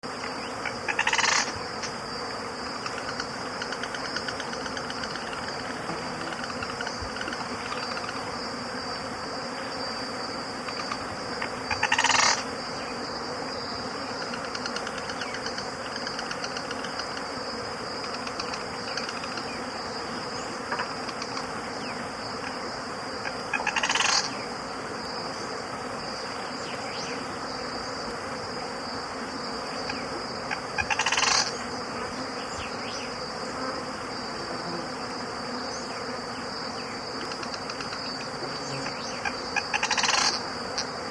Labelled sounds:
Slaty Elaenia (Elaenia strepera)
- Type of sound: song
- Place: Chuquisaca: 7 km N Sopachuy, Bolivia
- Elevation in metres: 2300
- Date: 1997-10-25 10:00
- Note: Ref: NK CLXVIIB 188-190, -195, -198, -218